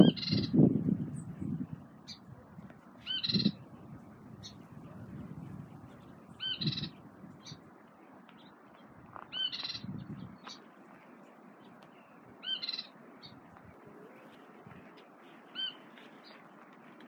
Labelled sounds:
Swainson's Thrush (Catharus ustulatus)
- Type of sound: alarm call, rattle
- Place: San Francisco Peninsula (near San Francisco), San Francisco County, California, United States
- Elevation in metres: 110
- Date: 2021-05-22 16:21